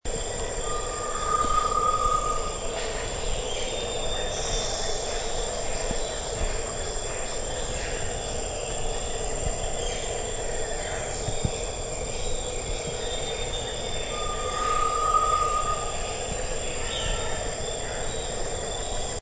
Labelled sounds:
Grey Tinamou (Tinamus tao)
- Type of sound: tremulous song
- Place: Tucuruí dam, right bank of the lake, Brazil
- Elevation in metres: 70
- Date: 2006-11-24 07:00